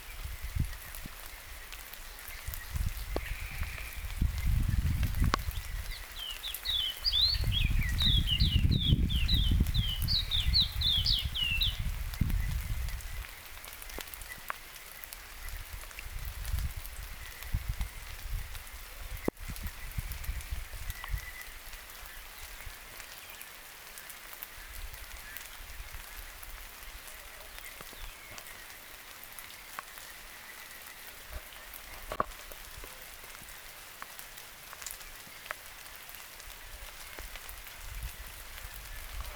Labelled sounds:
Cape White-eye (Zosterops virens)
- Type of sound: call